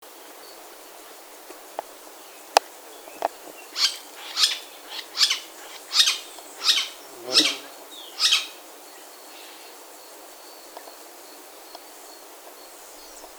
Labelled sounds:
Ochre-backed Woodpecker (Celeus ochraceus)
- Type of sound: call
- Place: Alagoinhas, Bahia, Brazil
- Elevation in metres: 150
- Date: 2014-03-20 06:00
- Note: FCF0777 - Fonoteca Casa da Floresta